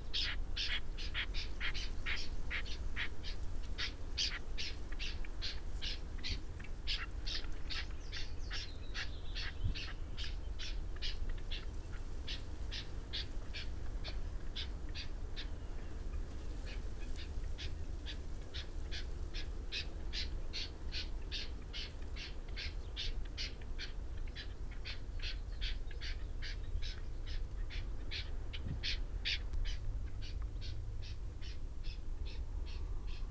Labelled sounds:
Red-legged Partridge (Alectoris rufa)
- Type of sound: call